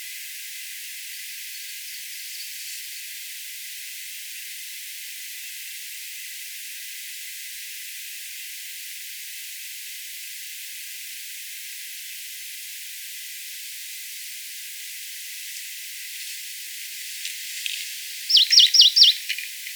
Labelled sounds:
Dusky Warbler (Phylloscopus fuscatus)
- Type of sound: song